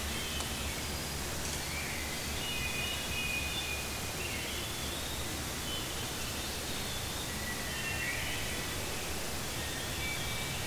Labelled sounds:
Hermit Thrush (Catharus guttatus)